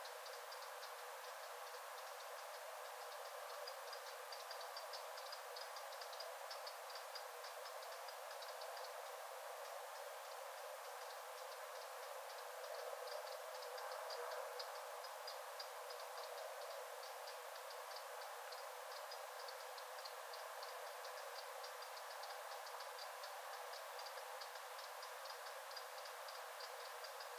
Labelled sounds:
Eurasian Blackcap (Sylvia atricapilla)
- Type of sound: alarm call